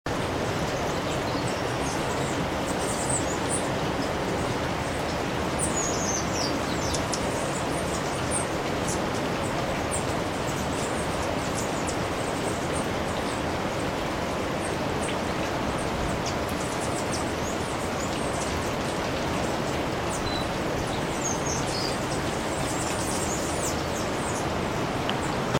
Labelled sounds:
Black-throated Mango (Anthracothorax nigricollis)
- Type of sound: call
- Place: Jardin Encantado (San Francisco, Cundinamarca), Colombia
- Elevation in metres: 2100
- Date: 2012-12-06 11:30